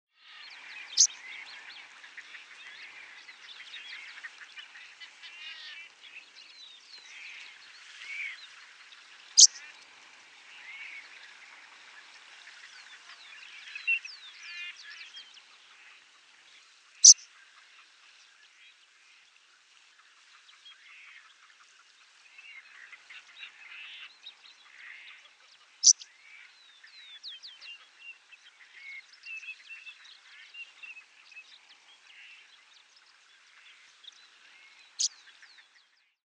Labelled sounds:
Correndera Pipit (Anthus correndera)